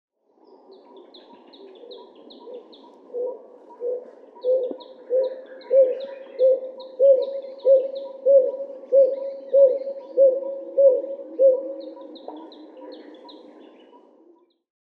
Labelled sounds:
Narina Trogon (Apaloderma narina)
- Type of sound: song
- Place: Nyachisala Forest, Kakoma, Mwinilunga, Northwestern Province, Zambia
- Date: 2019-09-19 06:30